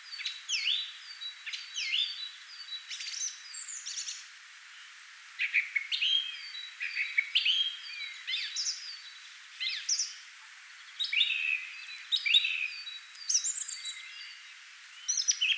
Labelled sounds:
Song Thrush (Turdus philomelos)
- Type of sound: song